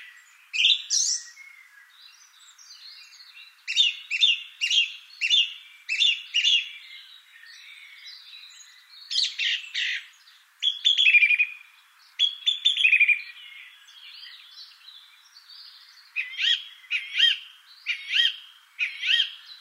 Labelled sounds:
Song Thrush (Turdus philomelos)
- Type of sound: song